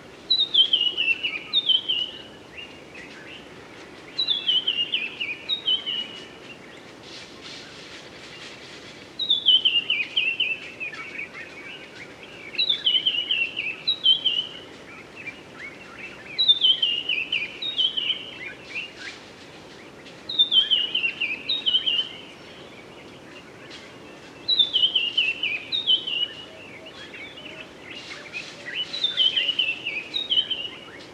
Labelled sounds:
White-browed Scrub Robin (Cercotrichas leucophrys)
- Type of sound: song